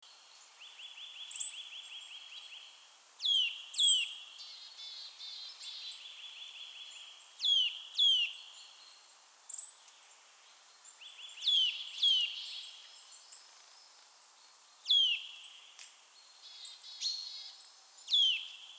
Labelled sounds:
Eurasian Nuthatch (Sitta europaea)
- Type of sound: call, song
- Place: Hagenheimer Wald Süd (near Hofstetten), Landsberg, Oberbayern, Bayern, Germany
- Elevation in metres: 650
- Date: 2017-02-18 09:37
- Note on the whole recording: sings one kind of its phrases, calls